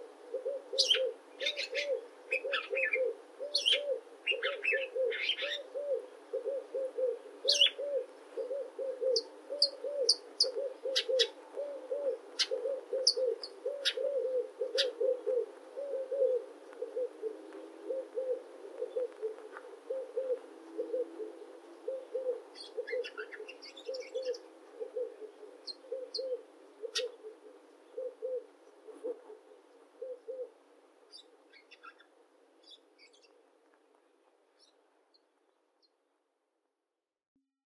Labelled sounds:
Amethyst Sunbird (Chalcomitra amethystina)
- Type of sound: dogs barking